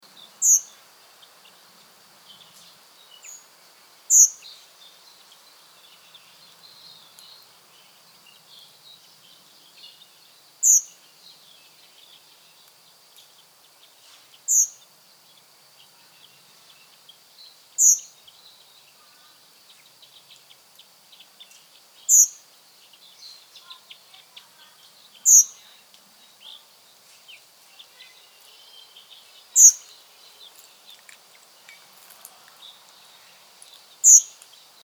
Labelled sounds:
Mediterranean Flycatcher (Muscicapa tyrrhenica)
- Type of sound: call
- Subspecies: balearica
- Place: Gorg Blau, Mallorca, Spain
- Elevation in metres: 750
- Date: 2019-08-09